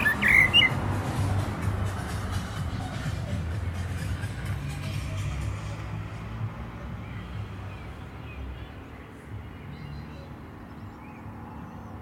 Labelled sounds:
Common Blackbird (Turdus merula)
- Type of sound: song